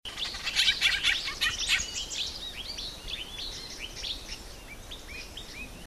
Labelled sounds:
Yellow-throated Leaflove (Atimastillas flavicollis)
- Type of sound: call
- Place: hrs Kenya Kisere Forest (2X2kms) next to Kakamega Forest
- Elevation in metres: 1600
- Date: 2012-04-08 09:50